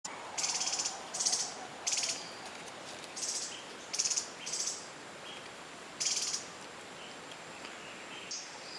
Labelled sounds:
White-bibbed Antbird (Myrmoderus loricatus)
- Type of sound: song
- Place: Juiz de Fora, Minas Gerais, Brazil
- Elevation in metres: 700
- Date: 2012-07-22 08:30